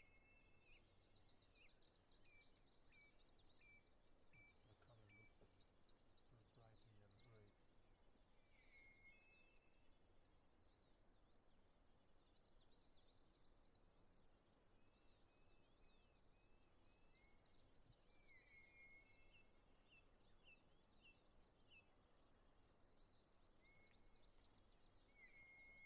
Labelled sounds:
Chinese Monal (Lophophorus lhuysii)
- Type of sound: song